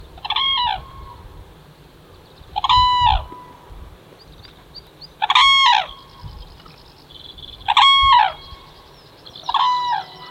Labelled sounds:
Red-crowned Crane (Grus japonensis)
- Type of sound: alarm call
- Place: Hokkaido (near Nemuro), Hokkaido, Japan
- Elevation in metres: 0
- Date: 2019-06-07 05:00
- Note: The adult warning or ‘guard’ call which is very loud and said to be heard kilometers away